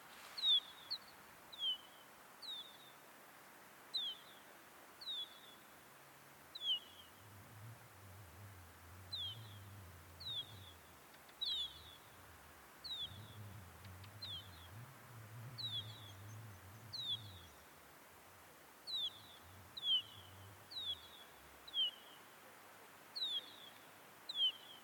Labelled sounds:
Snow Bunting (Plectrophenax nivalis)
- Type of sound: alarm call
- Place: Cairngorm, Moray and Nairn, Scotland, United Kingdom
- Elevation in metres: 1200
- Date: 2021-07-08 13:30
- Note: Male giving alarm call in response to a dog without a lead approaching recently fledged chicks